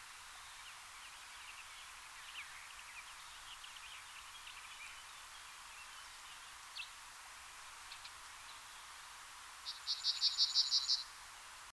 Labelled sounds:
Yellowhammer (Emberiza citrinella)
- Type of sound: song